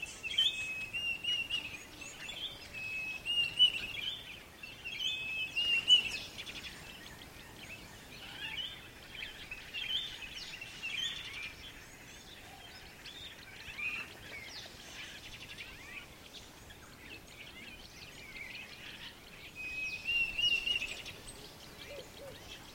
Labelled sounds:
Diederik Cuckoo (Chrysococcyx caprius)
- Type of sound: song
- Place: Ol Pajeta Conservancy, Laikipia, Kenya
- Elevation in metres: 1800
- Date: 2015-05-02 07:30